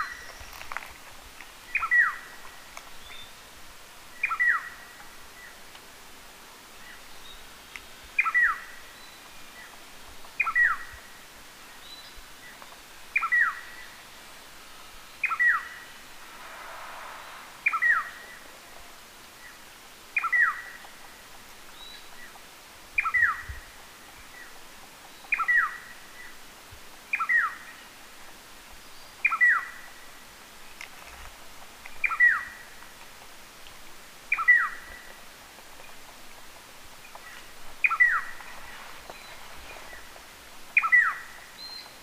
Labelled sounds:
Rosy Thrush-tanager (Rhodinocichla rosea)
- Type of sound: song